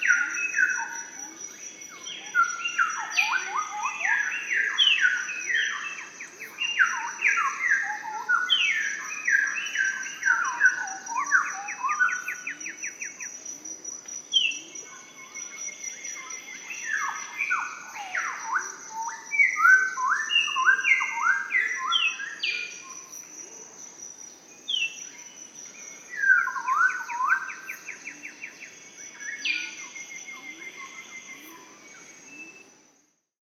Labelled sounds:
Rusty Pitohui (Pseudorectes ferrugineus)
- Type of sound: song